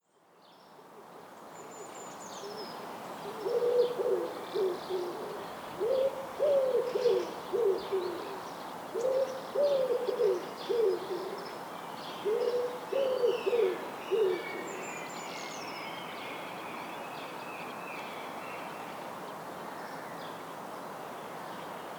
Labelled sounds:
Common Wood Pigeon (Columba palumbus)
- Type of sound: song
- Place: Puotila, Helsinki, Uusimaa, Finland
- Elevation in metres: 10
- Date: 2020-04-04 07:00